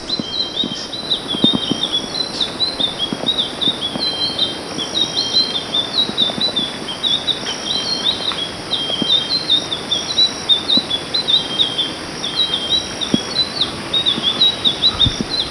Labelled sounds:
Indigo Flycatcher (Eumyias indigo)
- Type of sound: song
- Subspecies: indigo
- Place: Gunung Gede National Park, Java, Indonesia
- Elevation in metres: 1550
- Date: 1996-04-06
- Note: Some mic handling noise